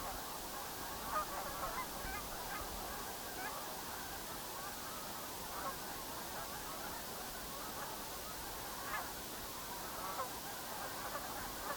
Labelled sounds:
Snow Goose (Anser caerulescens)
- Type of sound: call